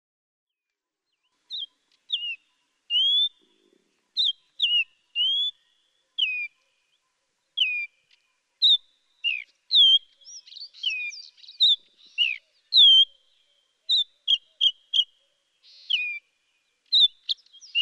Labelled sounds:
Angolan Lark (Mirafra angolensis)
- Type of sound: song
- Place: Kalwelwa area, Mwinilunga, North-Western province, Zambia
- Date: 2019-09-21 06:30